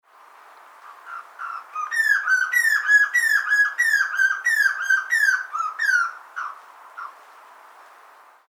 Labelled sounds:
Brown Mesite (Mesitornis unicolor)
- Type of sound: song
- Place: Ranomafana National Park, Madagascar
- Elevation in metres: 950
- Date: 2019-08-09